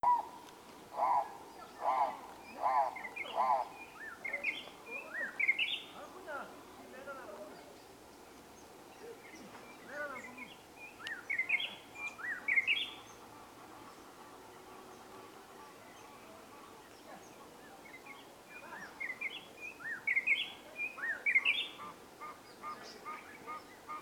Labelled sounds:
Schalow's Turaco (Tauraco schalowi)
- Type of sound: song
- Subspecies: schalowi
- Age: adult
- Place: Naibor Camp, Talek River, Mara, Narok County, Kenya
- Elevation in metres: 1500
- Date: 2020-08-05 07:22
- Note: Same bird as XC774563, singing from tree in riverine woodland, about 10 metres high. Recording extracted from camera video, but otherwise unedited